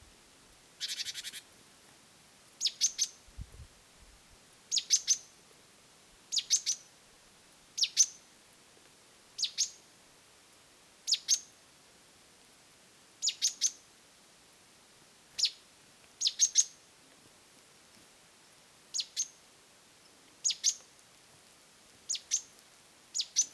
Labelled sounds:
Great Tit (Parus major)
- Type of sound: song